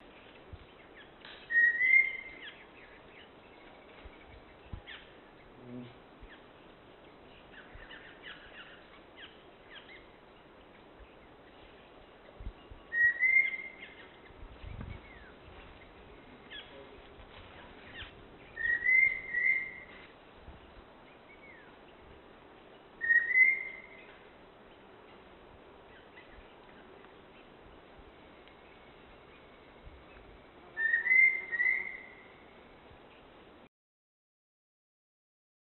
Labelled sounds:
Long-billed Thrush (Zoothera monticola)
- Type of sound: song
- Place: Yoenphula pass, Bhutan
- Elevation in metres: 2400